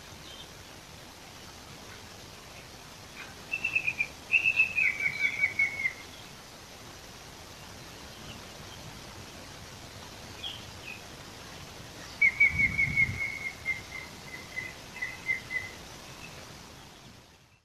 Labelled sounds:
Grey-headed Woodpecker (Picus canus)